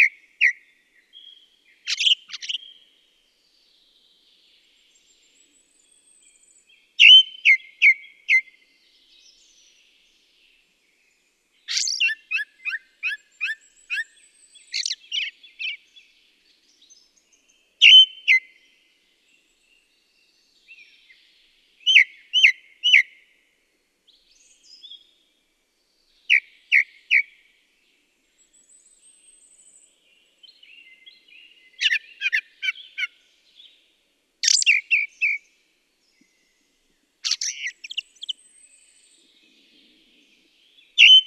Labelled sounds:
Ring Ouzel (Turdus torquatus)
- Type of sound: song